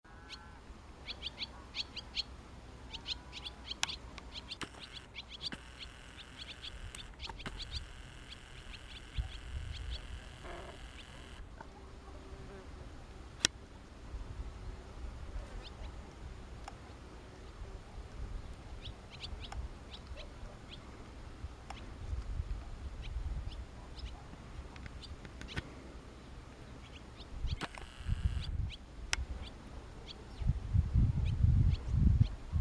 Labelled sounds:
Barn Swallow (Hirundo rustica)
- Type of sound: call
- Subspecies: rustica
- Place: Toky, Pidvolochys'kyi district, Ternopil's'ka oblast, Ukraine
- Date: 2013-08-10